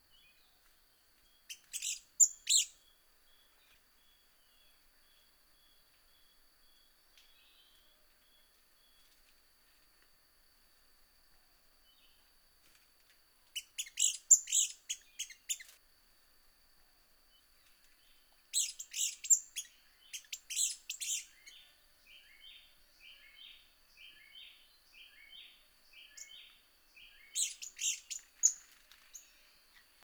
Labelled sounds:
Flavescent Flycatcher (Myiophobus flavicans)
- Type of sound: song?